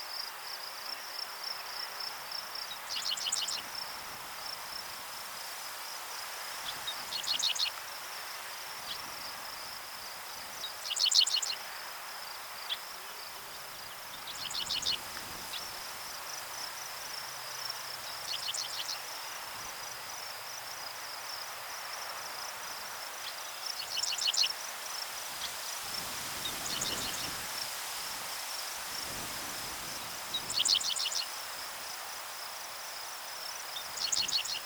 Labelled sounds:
Dickcissel (Spiza americana)
- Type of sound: song